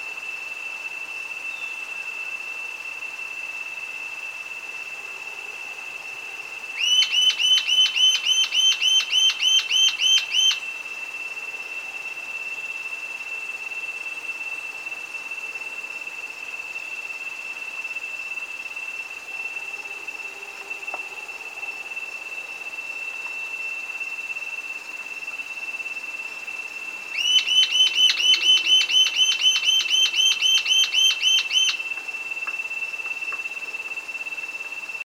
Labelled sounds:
Rufous-tailed Jacamar (Galbula ruficauda)
- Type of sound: song